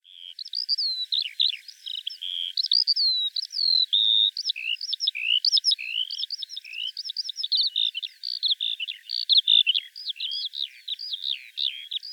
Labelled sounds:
Eurasian Skylark (Alauda arvensis)
- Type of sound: song
- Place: Nemitzer Heide, Trebel, Lüchow-Dannenberg, Lower Saxony, Germany
- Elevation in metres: 20
- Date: 2013-06-18 12:14
- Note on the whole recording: Bird flying over heatherland with some trees and shrubs